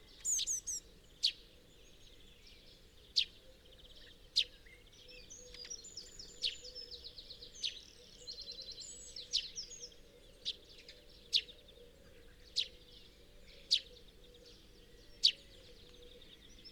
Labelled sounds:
Eurasian Tree Sparrow (Passer montanus)
- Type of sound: call